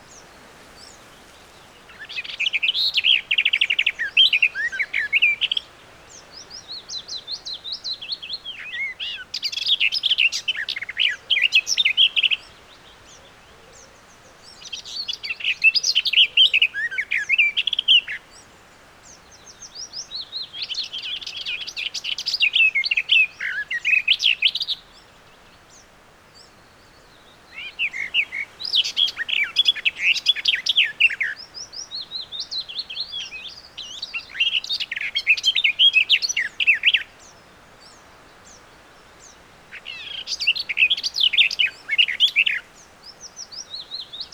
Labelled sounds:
Garden Warbler (Sylvia borin)